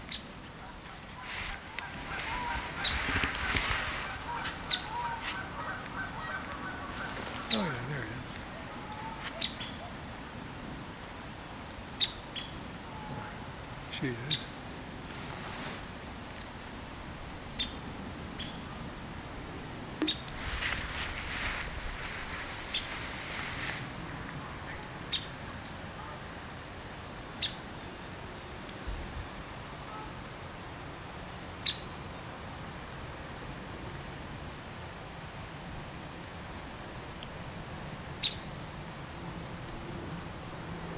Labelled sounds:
Downy Woodpecker (Dryobates pubescens)
- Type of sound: call, pik
- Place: Assunpink Wildlife Management Area, Monmouth County, New Jersey, United States
- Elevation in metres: 30
- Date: 2020-01-31 10:00